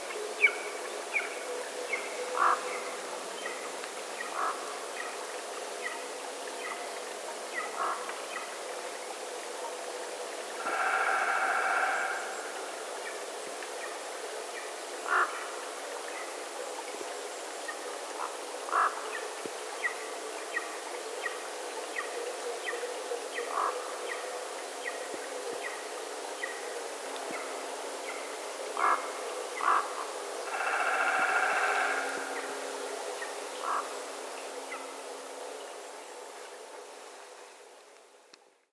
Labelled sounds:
Golden Eagle (Aquila chrysaetos)
- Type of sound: flight call